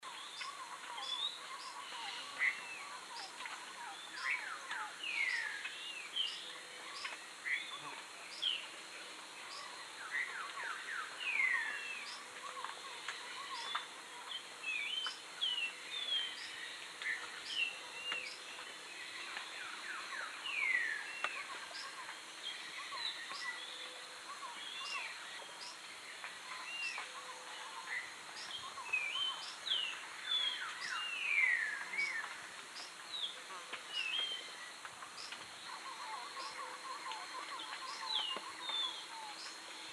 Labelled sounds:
Epaulet Oriole (Icterus cayanensis)
- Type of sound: song
- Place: Rio Chandless, Parque Estadual Chandless, Manoel Urbano, Acre, Brazil
- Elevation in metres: 190
- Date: 2008-02-17 06:30
- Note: DCB 602-13